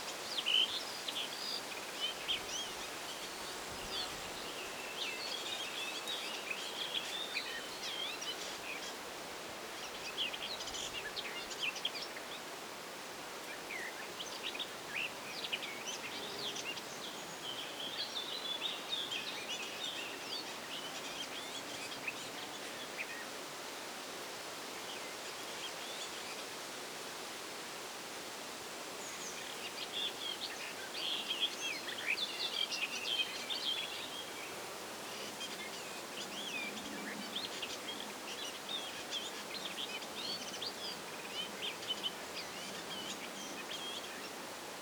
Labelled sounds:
Garden Warbler (Sylvia borin)